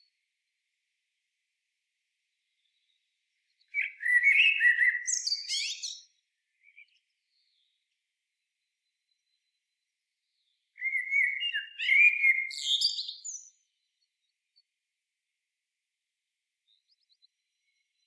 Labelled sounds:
Common Blackbird (Turdus merula)
- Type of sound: song